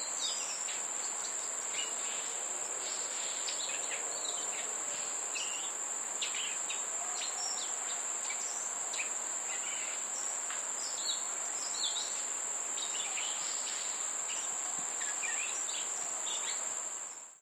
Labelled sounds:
Asian Brown Flycatcher (Muscicapa dauurica)
- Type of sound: song